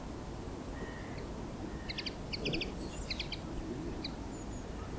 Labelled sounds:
Common Linnet (Linaria cannabina)
- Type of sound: flight call
- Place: Tessenderlo, Limburg, Vlaanderen, Belgium
- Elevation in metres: 30
- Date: 2017-10-01